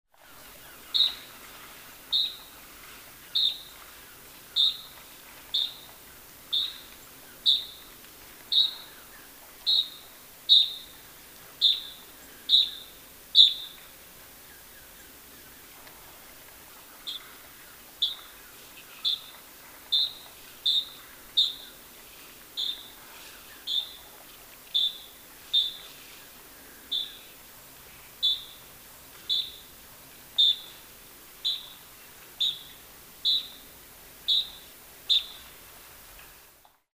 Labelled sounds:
Canyon Wren (Catherpes mexicanus)
- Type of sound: call
- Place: Peña Blanca Lake, Arizona, United States
- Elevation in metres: 1200
- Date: 2017-12-27 08:34